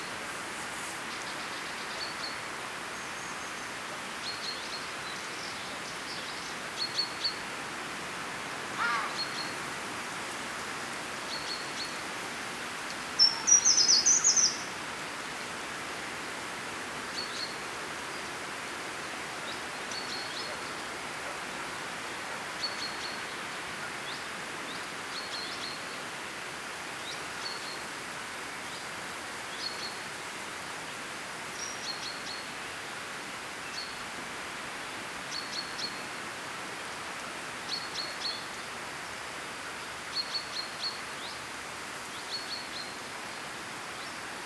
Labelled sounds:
Common Chaffinch (Fringilla coelebs)
- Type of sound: call
- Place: Monte Gordo, Vila Real de Santo António, Faro, Portugal
- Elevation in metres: 0
- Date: 2019-02-28 16:06